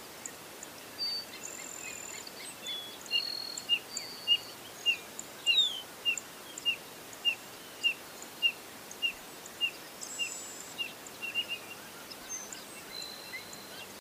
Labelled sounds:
Spotted Nothura (Nothura maculosa)
- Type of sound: song
- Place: Itapagipe, State of Minas Gerais, Brazil
- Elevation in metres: 550
- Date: 2021-11-14 06:10